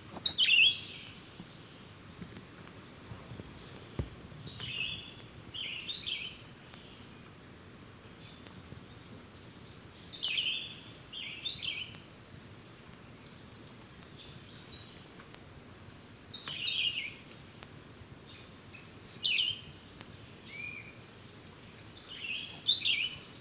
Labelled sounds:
Buff-throated Saltator (Saltator maximus)
- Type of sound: song